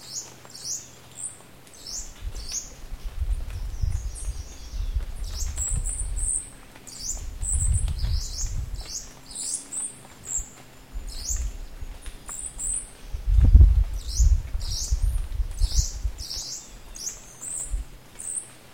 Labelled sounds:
Choco Warbler (Myiothlypis chlorophrys)